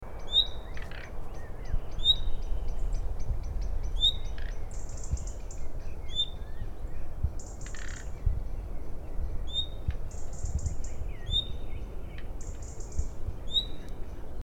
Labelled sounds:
Common Nightingale (Luscinia megarhynchos)
- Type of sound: call
- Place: Dune reserve near Castricum, Noord-Holland, Netherlands
- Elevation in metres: 10
- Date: 2008-04-15 21:03
- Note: Two call types: the strong huit and the low rattle. Bird not seen